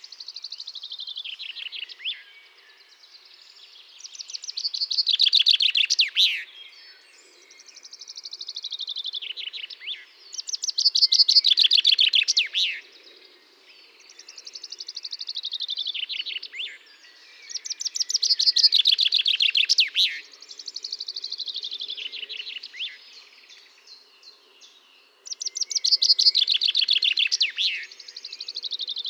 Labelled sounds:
Common Chaffinch (Fringilla coelebs)
- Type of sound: song